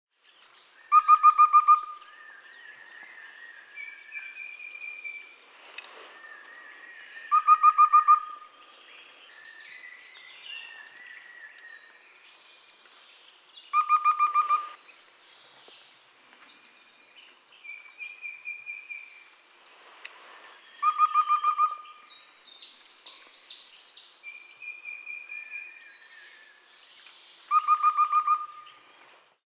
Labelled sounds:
Slender-billed Scimitar Babbler (Pomatorhinus superciliaris)
- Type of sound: song
- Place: Eagle Nest, Bompu camp area, Arrunachal Pradesh, India
- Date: 2018-04-01 07:00